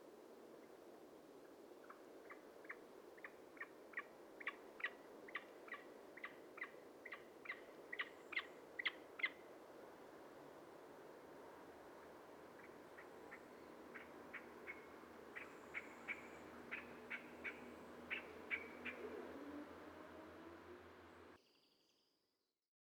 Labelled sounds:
Barbary Partridge (Alectoris barbara)
- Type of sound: song